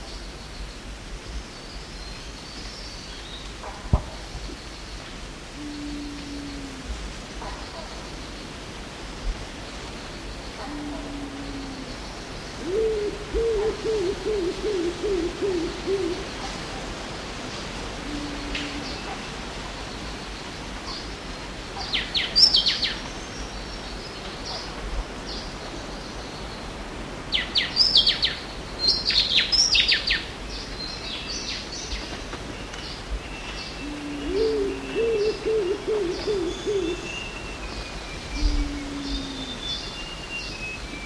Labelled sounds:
Pink-headed Imperial Pigeon (Ducula rosacea)
- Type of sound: song